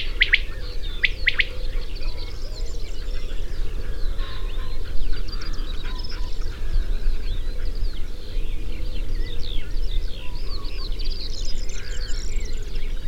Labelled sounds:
Common Quail (Coturnix coturnix)
- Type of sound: call